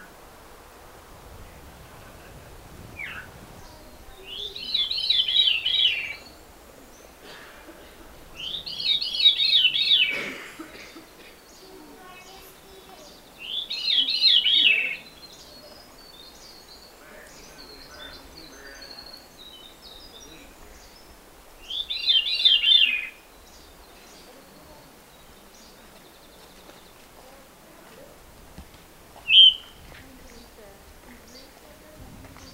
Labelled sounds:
Veery (Catharus fuscescens)